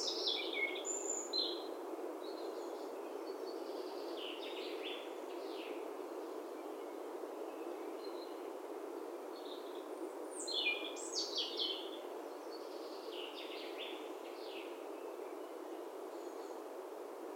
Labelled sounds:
European Robin (Erithacus rubecula)
- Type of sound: song